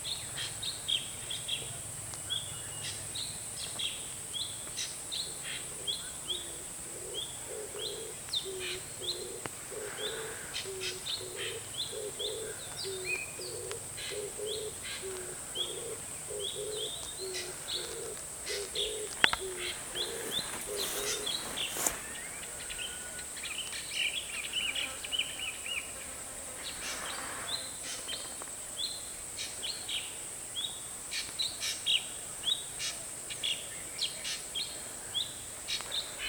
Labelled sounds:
Ashy Drongo (Dicrurus leucophaeus)